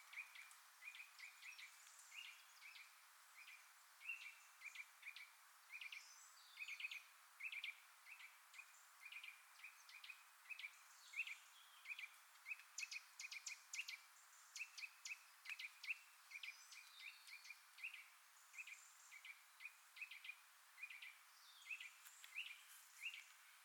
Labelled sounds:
Eurasian Nuthatch (Sitta europaea)